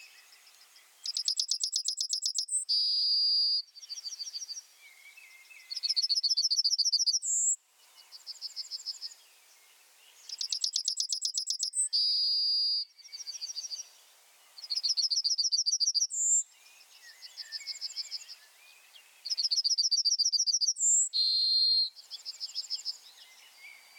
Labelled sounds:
Yellowhammer (Emberiza citrinella)
- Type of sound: song